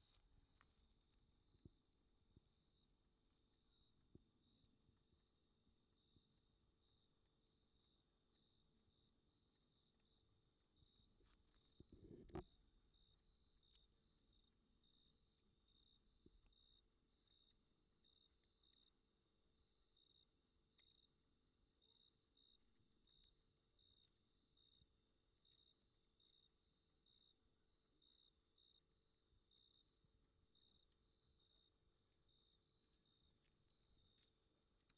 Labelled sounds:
Cyclades Marbled Bush-cricket (Eupholidoptera kykladica)
- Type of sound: calling song